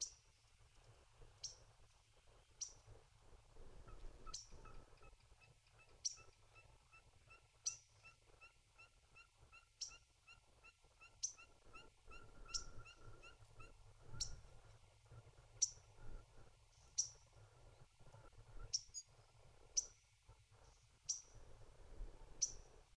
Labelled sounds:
Rose-bellied Bunting (Passerina rositae)